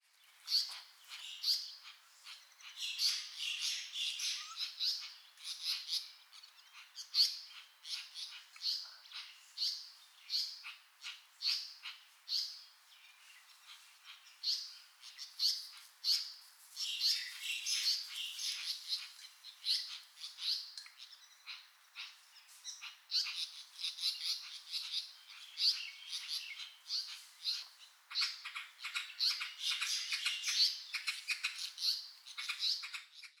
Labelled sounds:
Indian Paradise Flycatcher (Terpsiphone paradisi)
- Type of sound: alarm call, call
- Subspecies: leucogaster
- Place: Botanical garden (near Dushanbe), Districts of Republican Subordination, Tajikistan
- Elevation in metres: 900
- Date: 2022-06-13 09:30